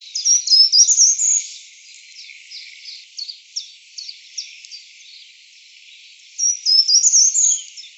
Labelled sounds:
Short-toed Treecreeper (Certhia brachydactyla)
- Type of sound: song
- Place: Westbroek, De Bilt, Utrecht, Netherlands
- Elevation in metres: 0
- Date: 2015-04-08 15:00
- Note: Same as XC379077 but a bit louder